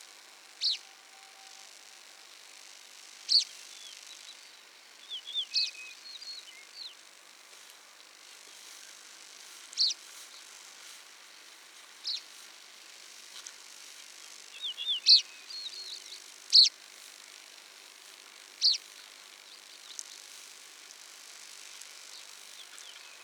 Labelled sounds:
Richard's Pipit (Anthus richardi)
- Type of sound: flight call
- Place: Slyudyansky District, Irkutskaya oblast', Russian Federation
- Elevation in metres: 460
- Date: 2019-06-19 06:00